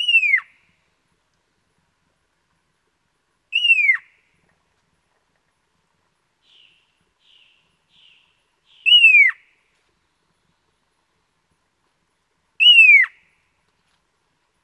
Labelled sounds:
Ocellated Tapaculo (Acropternis orthonyx)
- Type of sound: song